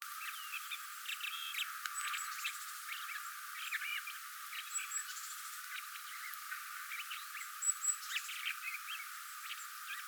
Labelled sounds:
Great Tit (Parus major)
- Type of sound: subsong
- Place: Cheboksary, gorod Cheboksary, Chuvashia, Russian Federation
- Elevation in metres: 150
- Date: 2014-03-27 10:30